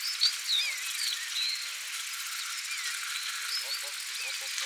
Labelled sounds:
Crested Honey Buzzard (Pernis ptilorhynchus)
- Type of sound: flight call
- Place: Bol'shaya Rechka, Irkutsky District, Irkutskaya oblast', Russian Federation
- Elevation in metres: 460
- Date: 2019-06-29 08:00